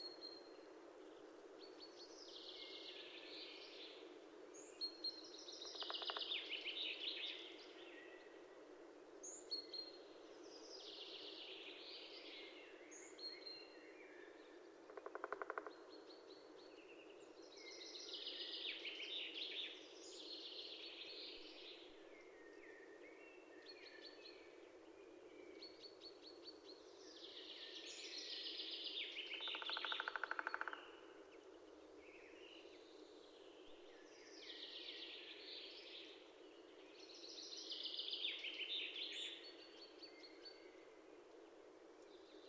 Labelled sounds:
Eurasian Three-toed Woodpecker (Picoides tridactylus)
- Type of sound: drumming